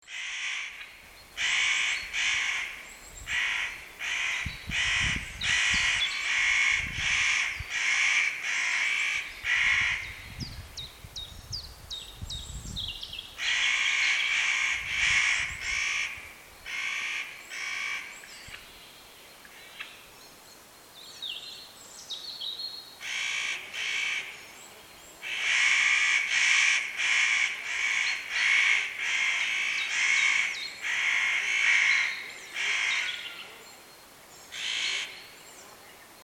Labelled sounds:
Spotted Nutcracker (Nucifraga caryocatactes)
- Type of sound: alarm call
- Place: Uršlja gora, Slovenj Gradec, Slovenia
- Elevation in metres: 1400
- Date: 2020-07-08 10:30